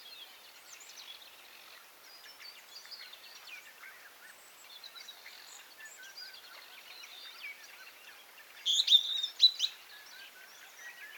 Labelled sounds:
European Robin (Erithacus rubecula)